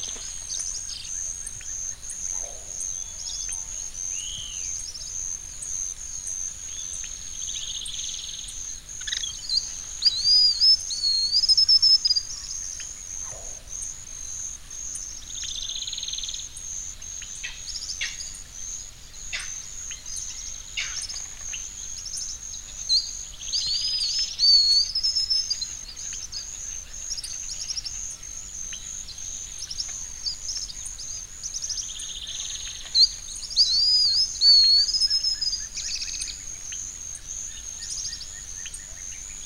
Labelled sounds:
White-naped Xenopsaris (Xenopsaris albinucha)
- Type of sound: ID certainty 100%. (Archiv. tape 177 side A track 36 seq. A)